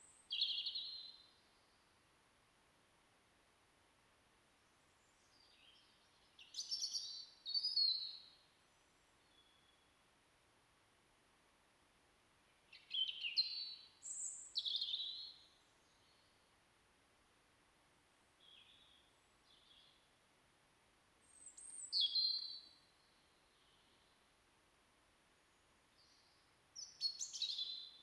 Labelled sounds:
European Robin (Erithacus rubecula)
- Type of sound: song